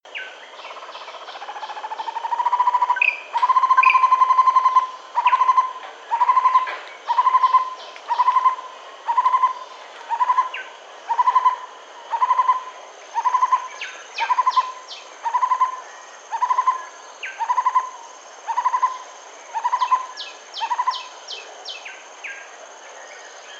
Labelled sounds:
Lineated Barbet (Psilopogon lineatus)
- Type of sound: song
- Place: Telok Blangah Hill Park, Singapore
- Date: 2020-03-29 08:19